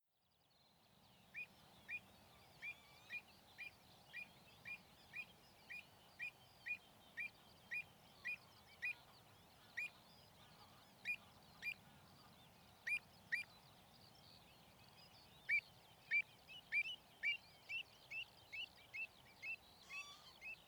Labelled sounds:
Pied Avocet (Recurvirostra avosetta)
- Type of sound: alarm call
- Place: Coastal meadows near Põgari-Sassi, Estonia
- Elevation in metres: 0
- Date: 2019-06-03 08:00